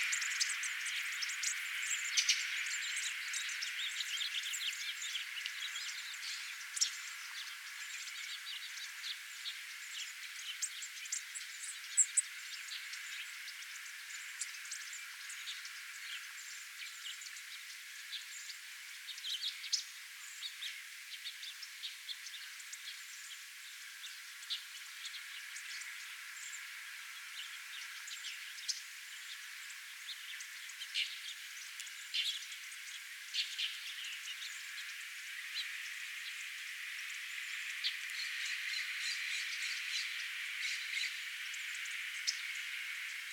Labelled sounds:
American Bushtit (Psaltriparus minimus)
- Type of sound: call